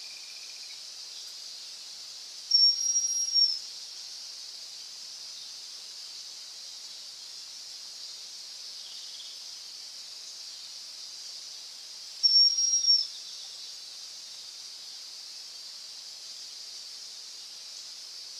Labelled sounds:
Maroon-belted Chat-Tyrant (Ochthoeca thoracica)